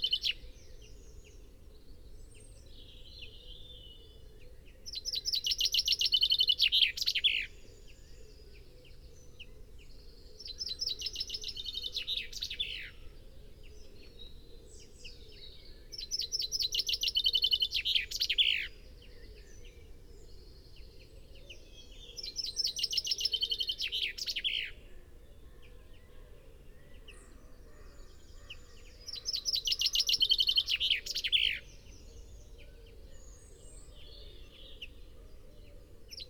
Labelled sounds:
Common Chaffinch (Fringilla coelebs)
- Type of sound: song